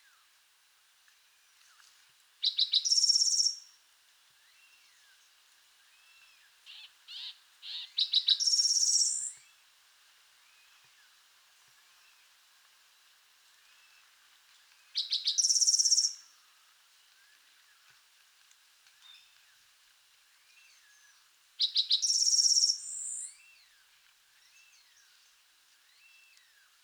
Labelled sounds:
Spotted Towhee (Pipilo maculatus)
- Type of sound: song